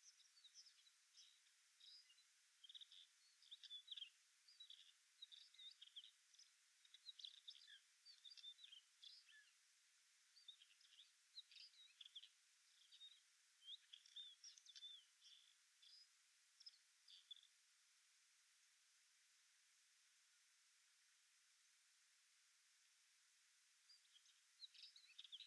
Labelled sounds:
Northern Wheatear (Oenanthe oenanthe)